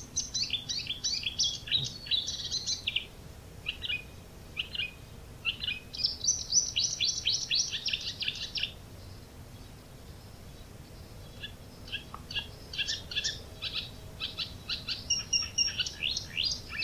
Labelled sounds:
Marsh Warbler (Acrocephalus palustris)
- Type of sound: song